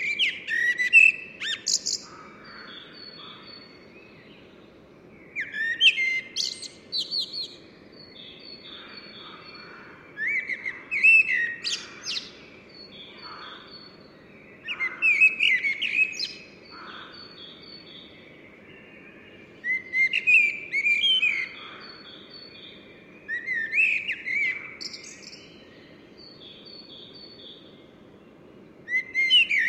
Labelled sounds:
Common Blackbird (Turdus merula)
- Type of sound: song